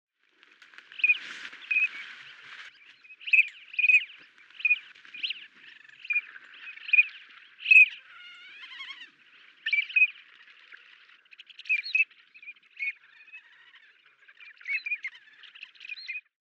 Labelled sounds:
Yellow-billed Teal (Anas flavirostris)
- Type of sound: call
- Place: Laguna near Lagunillas, Jujuy, Argentina
- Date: 2013-10-18 08:00
- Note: Also: Giant Coot